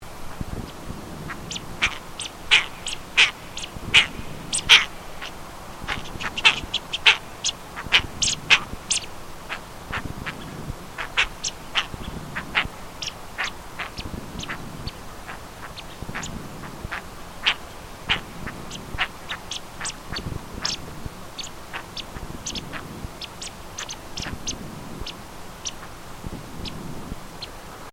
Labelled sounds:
Salvadori's Teal (Salvadorina waigiuensis)
- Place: Anderson Lake, Freeport, Snow Mts, Papua, Indonesia
- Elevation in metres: 3750
- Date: 2000-08-03 09:35